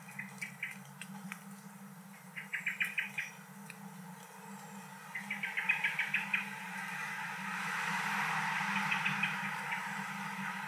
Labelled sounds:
Common Blackbird (Turdus merula)
- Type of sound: call